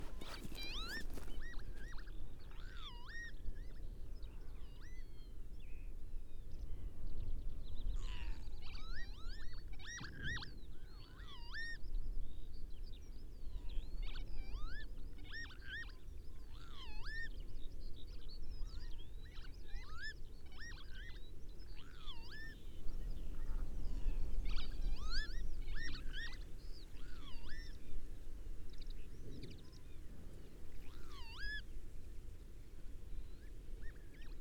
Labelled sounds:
Northern Lapwing (Vanellus vanellus)
- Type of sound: call, flight call, song
- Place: Ryedale District (near West Heslerton), North Yorkshire, England, United Kingdom
- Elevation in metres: 160
- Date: 2017-04-30 06:55
- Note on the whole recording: Lapwing calls ... not filtered ... parabolic ... background noise